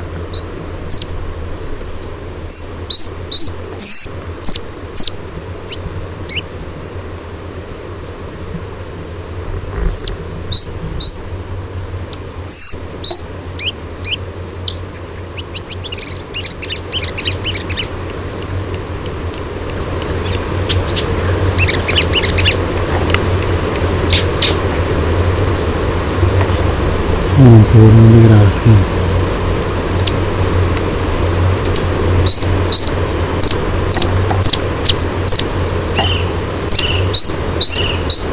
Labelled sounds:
Scaly-breasted Hummingbird (Phaeochroa cuvierii)
- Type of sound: song